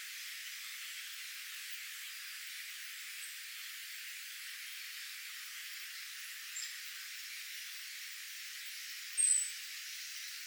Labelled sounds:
European Robin (Erithacus rubecula)